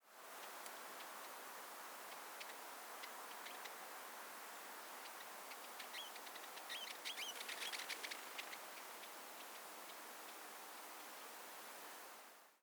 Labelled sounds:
Eurasian Siskin (Spinus spinus)
- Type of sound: call, flight call
- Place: Gemeinde Thüringen (near Thüringen), Bludenz District, Vorarlberg, Austria
- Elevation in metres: 750
- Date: 2021-12-30 14:30